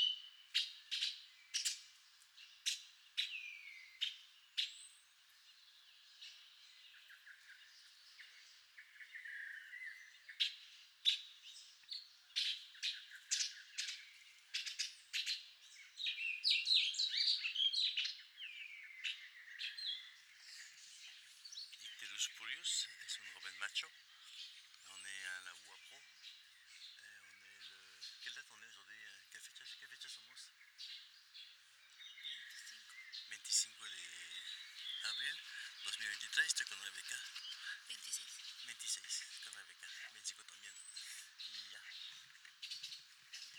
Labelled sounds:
Orchard Oriole (Icterus spurius)